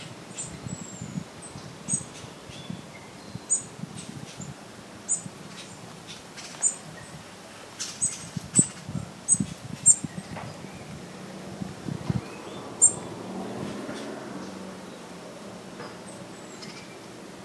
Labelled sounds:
Yucatan Woodpecker (Melanerpes pygmaeus)
- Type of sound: call